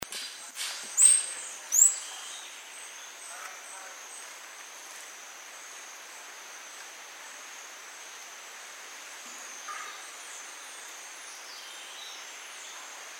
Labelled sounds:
Golden-spangled Piculet (Picumnus exilis)
- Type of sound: song
- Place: Presidente Figueiredo, Presidente Figueiredo, Amazonas, Brazil
- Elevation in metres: 110
- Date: 2015-09-08 10:30